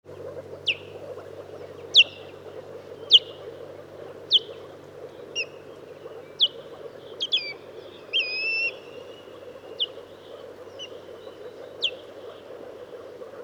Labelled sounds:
Western Osprey (Pandion haliaetus)
- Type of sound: Call
- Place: Amperna, Brevik, Västergötland, Sweden
- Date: 2011-04-17 12:37